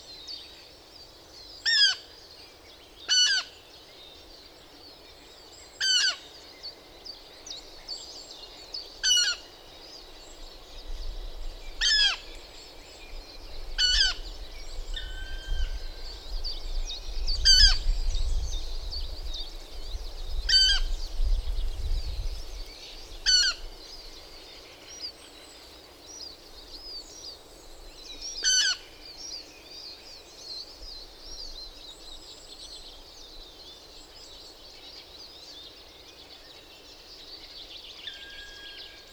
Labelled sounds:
Water Rail (Rallus aquaticus)
- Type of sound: call